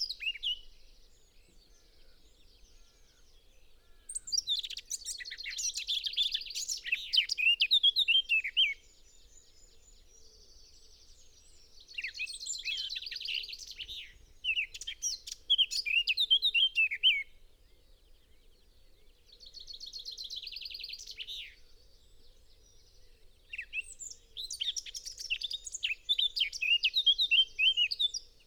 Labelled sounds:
Eurasian Blackcap (Sylvia atricapilla)
- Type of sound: song